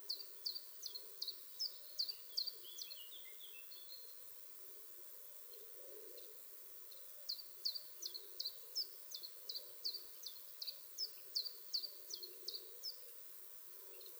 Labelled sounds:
Common Chiffchaff (Phylloscopus collybita)